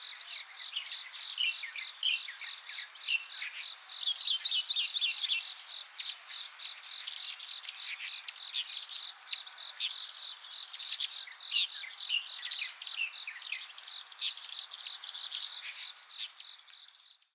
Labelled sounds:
Vinous-throated Parrotbill (Sinosuthora webbiana)
- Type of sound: call
- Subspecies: webbiana
- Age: adult
- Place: Yancheng Shi, Jiangsu Sheng, China
- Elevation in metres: 0
- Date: 2019-09-29 09:00